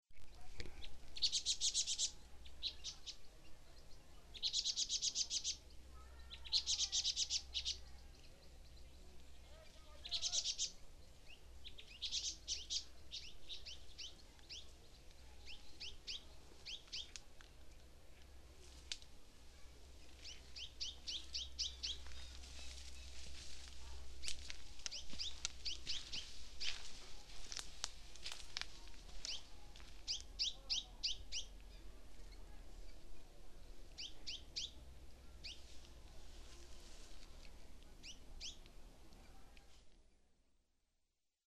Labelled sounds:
Chinese Nuthatch (Sitta villosa)
- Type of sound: call
- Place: Mutianyu Great Wall, Beijing, China
- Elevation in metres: 550
- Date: 2019-05-27 11:36